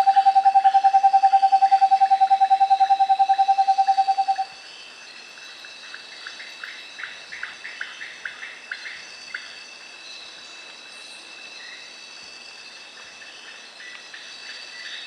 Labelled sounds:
Black-capped Screech Owl (Megascops atricapilla)
- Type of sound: song